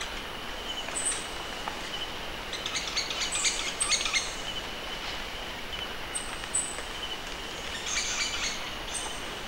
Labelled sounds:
Smoky-brown Woodpecker (Leuconotopicus fumigatus)
- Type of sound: call
- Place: Sierra de Aroa, Yaracuy, Venezuela
- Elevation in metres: 1400
- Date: 2003-07-24 09:00
- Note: ID certainty 100%. (Archiv. tape 172 side A track 13 seq. B)